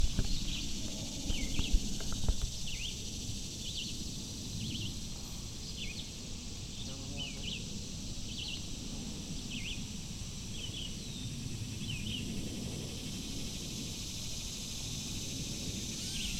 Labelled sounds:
Red-eyed Vireo (Vireo olivaceus)
- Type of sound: song
- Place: Bernards, Somerset County, New Jersey, United States
- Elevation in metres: 70
- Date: 2022-07-29 09:00
- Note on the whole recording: Red-eyed uses over 40 phrases